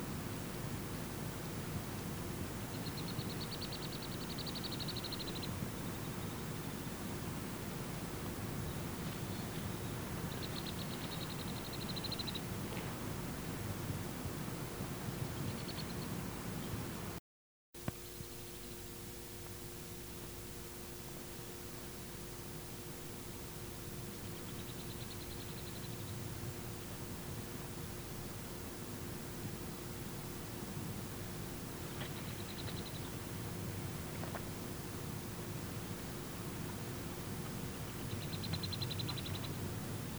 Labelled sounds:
Rusty-crowned Tit-Spinetail (Leptasthenura pileata)
- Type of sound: song